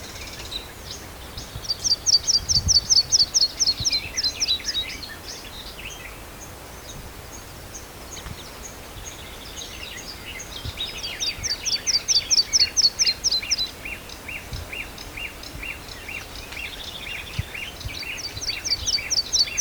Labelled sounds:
Meadow Pipit (Anthus pratensis)
- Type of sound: song
- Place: Gedser, Frisenfelt pond, Denmark
- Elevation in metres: 4
- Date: 2014-06-09 04:05
- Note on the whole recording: "Hiding" in a field of grass (for seed production) some +50 meters away from Frisenfelt pond